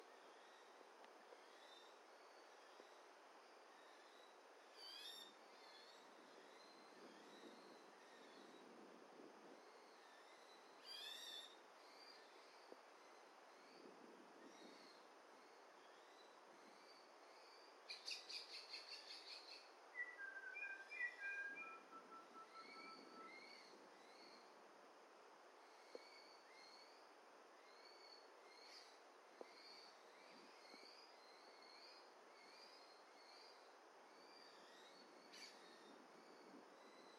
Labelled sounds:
Camiguin Bulbul (Hypsipetes catarmanensis)
- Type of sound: call, song
- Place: Catarman (near Mambajao), Camiguin, Northern Mindanao, Philippines
- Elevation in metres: 500
- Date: 2017-12-28 07:30
- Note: Two types of call and the very cool song from a small flock. Never showed any response to playback, but common enough